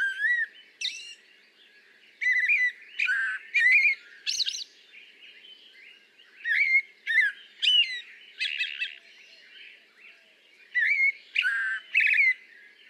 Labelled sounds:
Rufous-backed Thrush (Turdus rufopalliatus)
- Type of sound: song